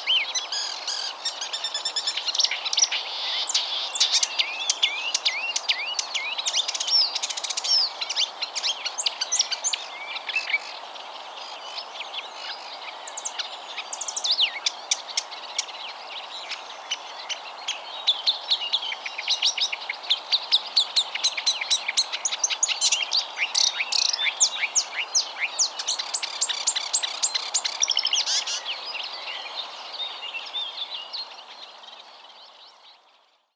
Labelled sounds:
Marsh Warbler (Acrocephalus palustris)
- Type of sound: song